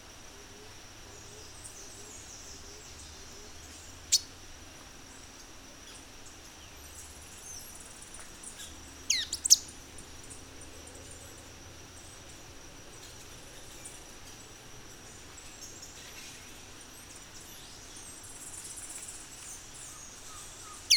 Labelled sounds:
White-lored Euphonia (Euphonia chrysopasta)
- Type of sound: call